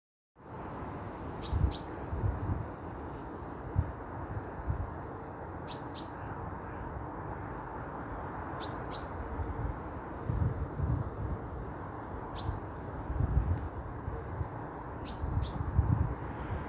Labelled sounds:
Common Chaffinch (Fringilla coelebs)
- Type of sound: call
- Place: Great Britain (near Cambridge), Cambridgeshire, England, United Kingdom
- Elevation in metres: 20
- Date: 2020-12-24 09:00